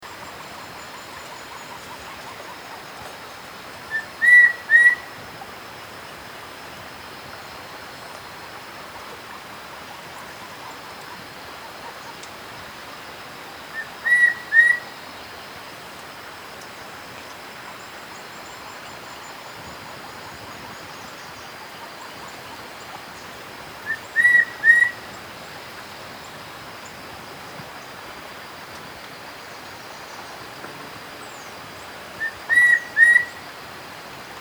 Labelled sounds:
Yellow-breasted Antpitta (Grallaria flavotincta)
- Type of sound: song
- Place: RNA Las Tangaras, Choco, Colombia
- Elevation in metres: 750
- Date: 2014-03-06 07:30